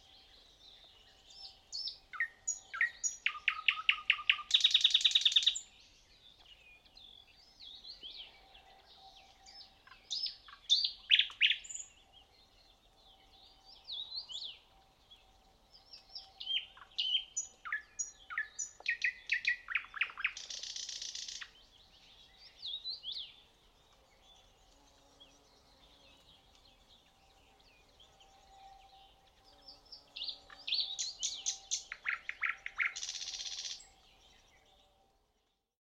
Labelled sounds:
Thrush Nightingale (Luscinia luscinia)
- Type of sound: song